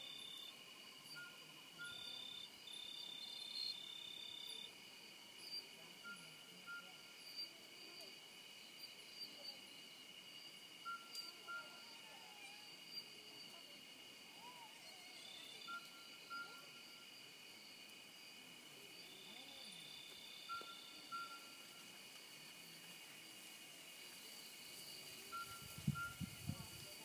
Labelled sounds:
Mountain Scops Owl (Otus spilocephalus)
- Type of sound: call